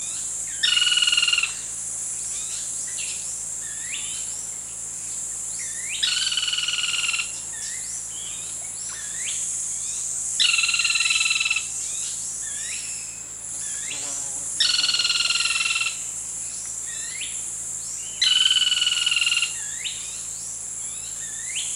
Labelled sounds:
Olive-backed Foliage-gleaner (Automolus infuscatus)
- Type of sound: song
- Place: La Selva lodge, Napo 200 -, Ecuador
- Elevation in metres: 300
- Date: 1992-12-25